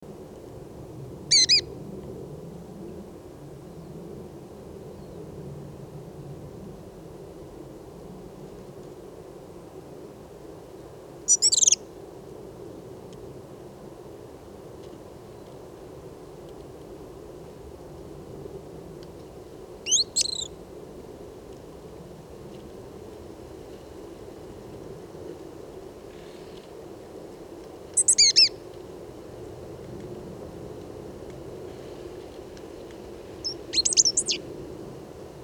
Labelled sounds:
Goldcrest (Regulus regulus)
- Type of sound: song
- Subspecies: regulus
- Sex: male
- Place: Forêt Domaniale des Trois Pignons (near Arbonne-la-Forêt), Seine-et-Marne, Île-de-France, France
- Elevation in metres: 70
- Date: 2016-03-22 12:30
- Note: Subsong with mimicries. Slow rhythm